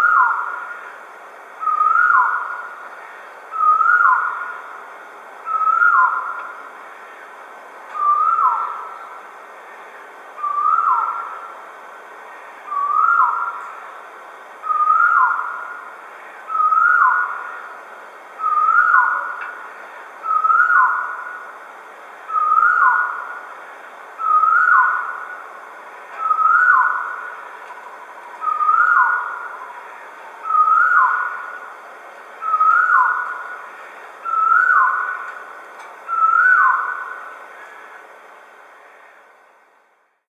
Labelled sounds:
Asian Koel (Eudynamys scolopaceus)
- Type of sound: song